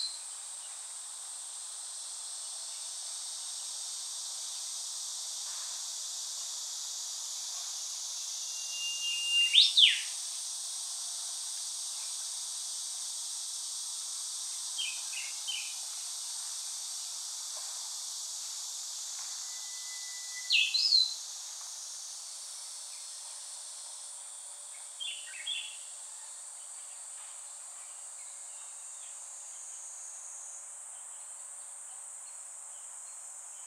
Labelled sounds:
Brown-flanked Bush Warbler (Horornis fortipes)
- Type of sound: song